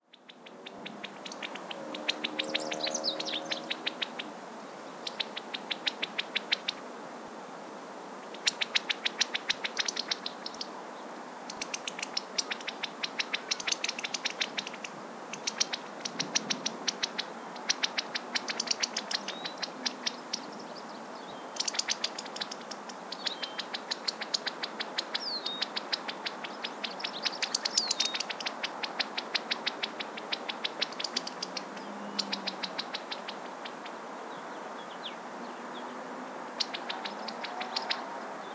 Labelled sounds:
California Quail (Callipepla californica)
- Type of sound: alarm call, song
- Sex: male, uncertain
- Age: adult, juvenile
- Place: Irish Hills Natural Reserve (near San Luis Obispo), San Luis Obispo County, California, United States
- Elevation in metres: 110
- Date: 2020-06-08 17:10
- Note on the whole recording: Flock of California Quail making alarm calls, and male singing. Chaparral, canyon, dry creek bed. (iXY Röde cardioid stereo mic, iphone 5s, Röde Rec app